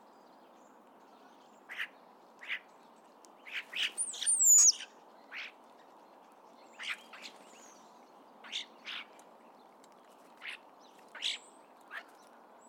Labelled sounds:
Common Starling (Sturnus vulgaris)
- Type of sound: call